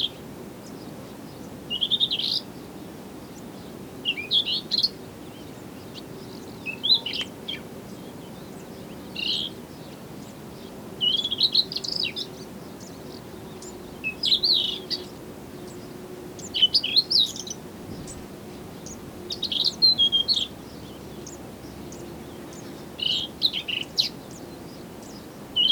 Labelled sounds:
Rufous-tailed Scrub Robin (Cercotrichas galactotes)
- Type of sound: song